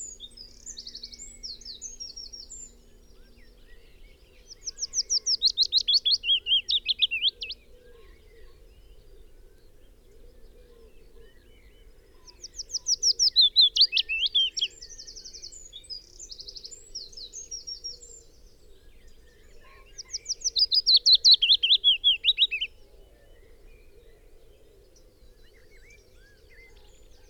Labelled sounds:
Willow Warbler (Phylloscopus trochilus)
- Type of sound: song